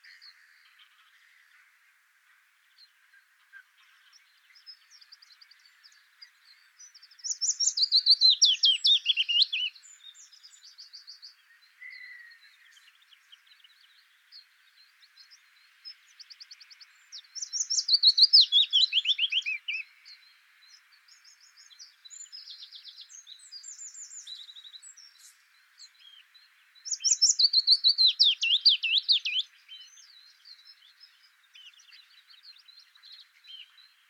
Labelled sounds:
Willow Warbler (Phylloscopus trochilus)
- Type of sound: song